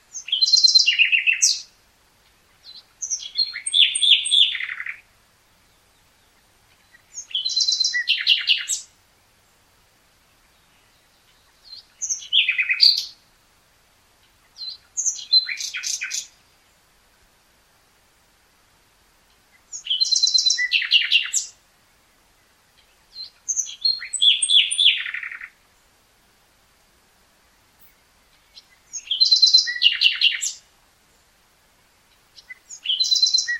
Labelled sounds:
Common Nightingale (Luscinia megarhynchos)
- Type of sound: song